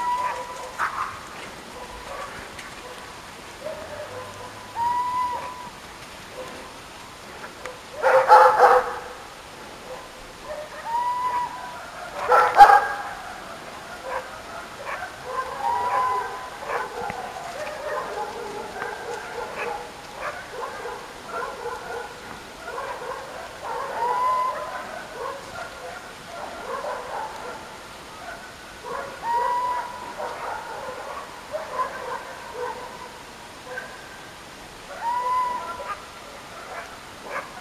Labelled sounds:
Little Owl (Athene noctua)
- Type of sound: song